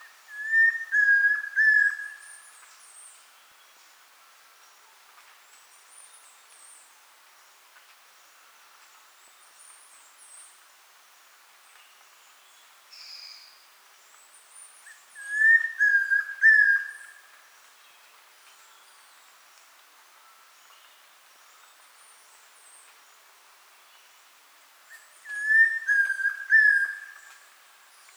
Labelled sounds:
Chestnut-crowned Antpitta (Grallaria ruficapilla)
- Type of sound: song